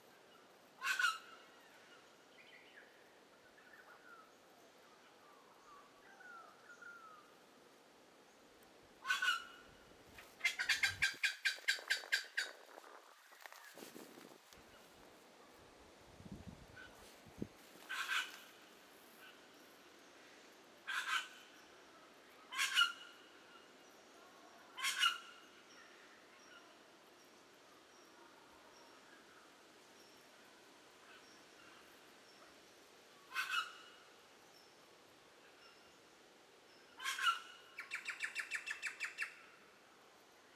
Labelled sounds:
Red Wattlebird (Anthochaera carunculata)
- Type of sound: call, song
- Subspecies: woodwardi
- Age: adult
- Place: Donnelly River, Shire of Nannup, Western Australia, Australia
- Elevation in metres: 240
- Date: 2020-07-18 11:00
- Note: Several birds feeding in a camellia